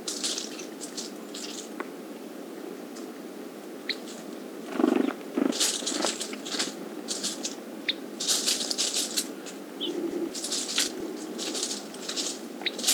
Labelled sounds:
Purple Finch (Haemorhous purpureus)